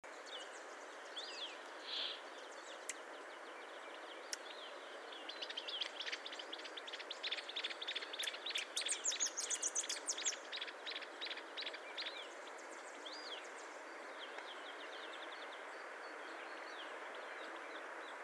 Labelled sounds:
Bay-vented Cotinga (Doliornis sclateri)
- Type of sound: call?
- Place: Santa Barbara, Sector San Martin, PN Yanachaga-Chemillen, Pasco, Peru
- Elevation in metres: 3500
- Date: 2010-08-20 6:24